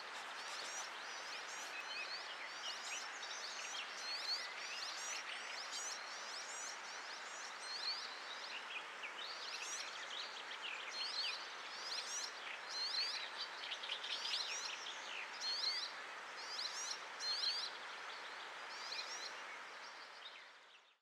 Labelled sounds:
Rock Sparrow (Petronia petronia)